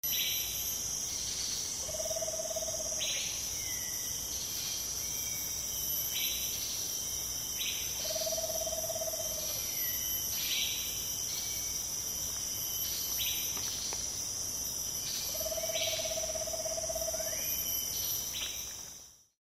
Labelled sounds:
Golden-whiskered Barbet (Psilopogon chrysopogon)
- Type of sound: call
- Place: Bukit Rengit, Pahang, Malaysia
- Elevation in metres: 50
- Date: 2008-10-27 10:23
- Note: This call is described as 'a repeated, long, low-pitched trill on one note' in Robson's Field Guide to the Birds of South-East Asia